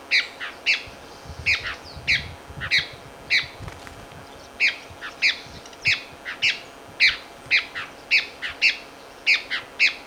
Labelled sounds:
Rufous-backed Antvireo (Dysithamnus xanthopterus)
- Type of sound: call